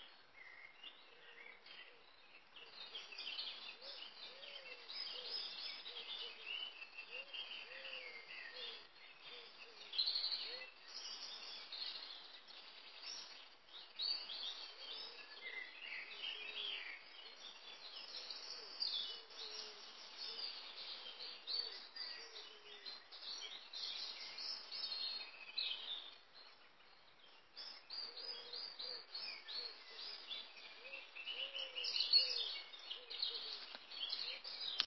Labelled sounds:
Eurasian Blackcap (Sylvia atricapilla)